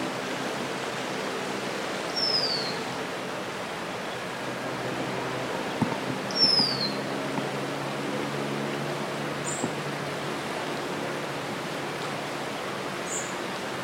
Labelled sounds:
Plumbeous-backed Thrush (Turdus reevei)
- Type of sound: call